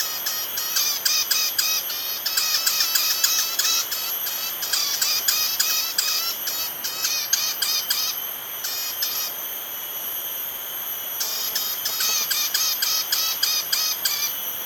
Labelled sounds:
Rufous-tailed Tailorbird (Orthotomus sericeus)
- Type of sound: call